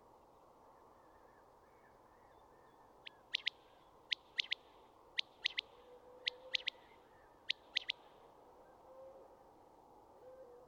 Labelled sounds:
Common Quail (Coturnix coturnix)
- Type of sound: song